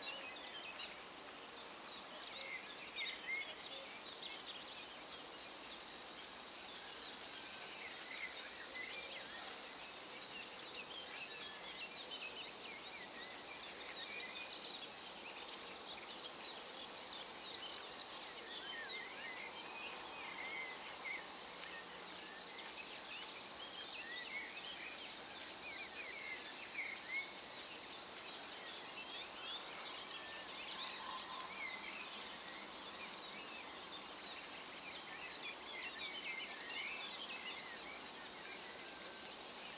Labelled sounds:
Savi's Warbler (Locustella luscinioides)